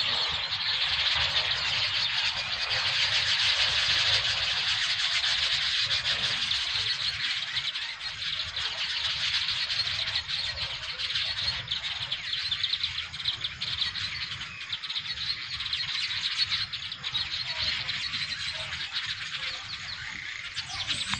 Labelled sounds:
Village Weaver (Ploceus cucullatus)
- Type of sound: song